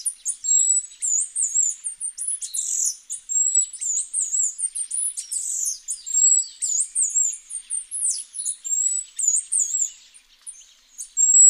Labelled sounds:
Chestnut-capped Brushfinch (Arremon brunneinucha)
- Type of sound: song